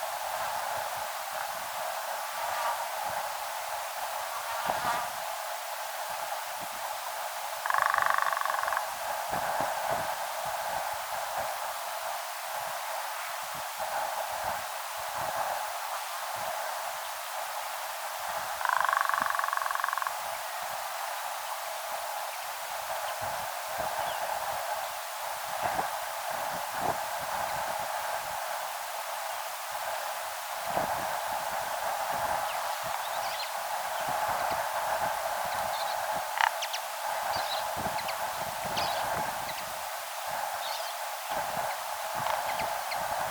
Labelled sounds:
Rock Ptarmigan (Lagopus muta)
- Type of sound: call